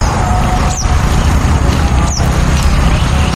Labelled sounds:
Western Yellow Wagtail (Motacilla flava)
- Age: adult
- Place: Kaduwela, Colombo, Western Province, Sri Lanka
- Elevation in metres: 30
- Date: 2020-03-05 09:00